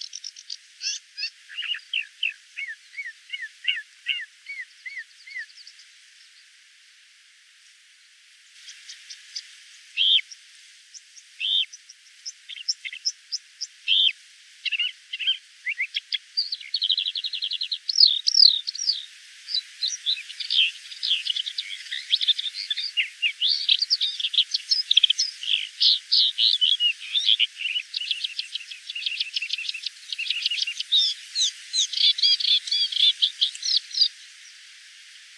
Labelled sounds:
Paddyfield Warbler (Acrocephalus agricola)